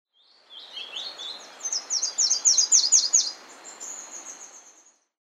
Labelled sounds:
Slate-throated Whitestart (Myioborus miniatus)
- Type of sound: song
- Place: DCS Campoalegre - Carretera entrada San Vicente, Santa Rosa de Cabal, Risaralda, Colombia
- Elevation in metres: 2600
- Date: 2023-07-16 06:30